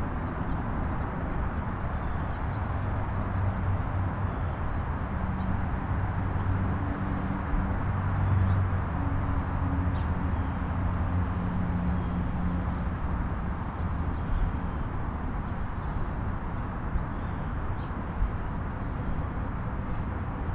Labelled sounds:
Anaxipha exigua
- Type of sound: calling song